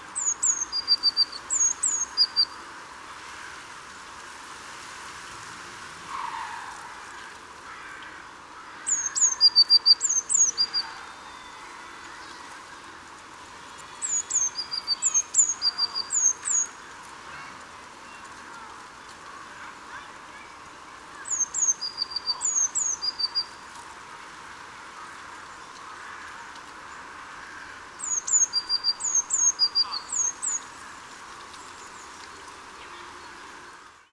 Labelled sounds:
Eurasian Blue Tit (Cyanistes caeruleus)
- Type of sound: song